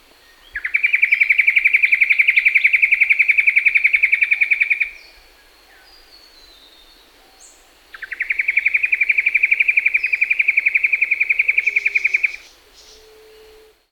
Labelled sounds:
Lewin's Honeyeater (Meliphaga lewinii)
- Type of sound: call
- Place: Maleny, Sunshine Coast Regional, Queensland, Australia
- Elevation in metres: 420
- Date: 2017-01-05 06:30